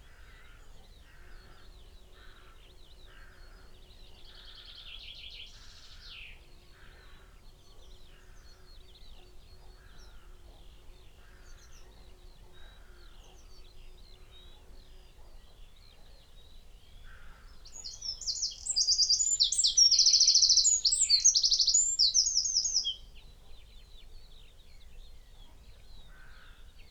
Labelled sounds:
Willow Warbler (Phylloscopus trochilus)